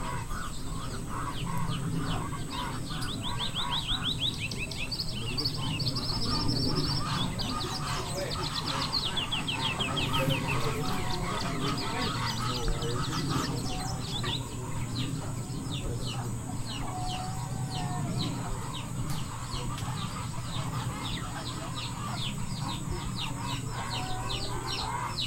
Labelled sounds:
Grey Seedeater (Sporophila intermedia)
- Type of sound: song
- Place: San José de Uré, San José de Uré, Córdoba, Colombia
- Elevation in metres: 80
- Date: 2016-08-17 08:00
- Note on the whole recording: One male heard on forest edge of tropical dry forest probabling singing from understory. Recording distance was 10 meters